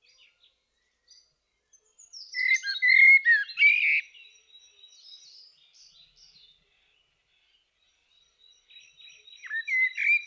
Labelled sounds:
Common Blackbird (Turdus merula)
- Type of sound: song